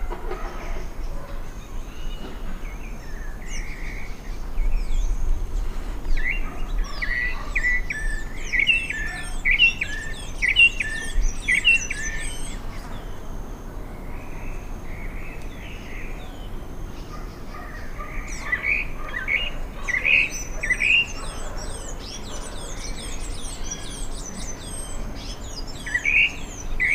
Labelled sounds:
Tropical Mockingbird (Mimus gilvus)
- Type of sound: song